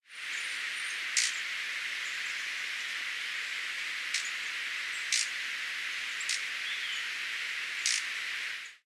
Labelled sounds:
Lesser Violetear (Colibri cyanotus)
- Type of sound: call
- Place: Lower Satipo road, Junín, Peru
- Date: 2008-08-05 09:00
- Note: ID certainty 100%. (Archiv. tape 537 side A track 91 seq. A)